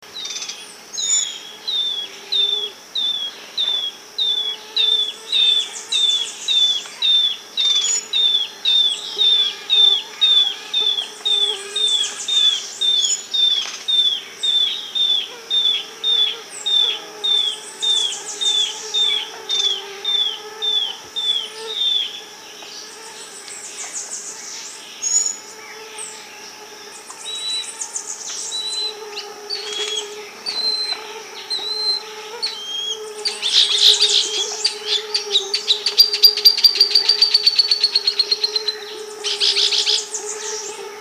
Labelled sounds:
Crescent-chested Puffbird (Malacoptila striata)
- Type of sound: song
- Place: Reserva Volta Velha, Itapoá, SC, Brazil
- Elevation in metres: 10
- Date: 2008-12-30 08:30